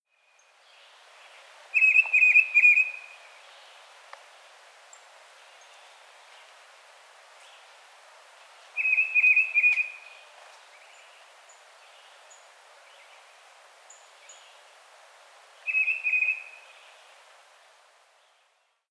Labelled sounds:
Tufted Titmouse (Baeolophus bicolor)
- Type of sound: song
- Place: Crow's Nest Natural Area Preserve, Stafford County, Virginia, United States
- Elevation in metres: 50
- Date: 2017-06-10 13:30
- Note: Field Number: VA2017 JRS 25